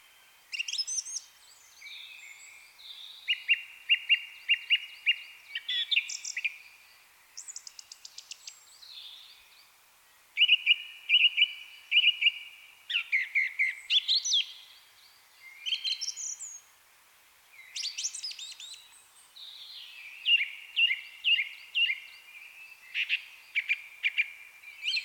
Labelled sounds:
Song Thrush (Turdus philomelos)
- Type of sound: song
- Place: Stolowe Mts. NP, kłodzki, Województwo dolnośląskie, Poland
- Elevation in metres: 750
- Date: 2019-04-09 5:40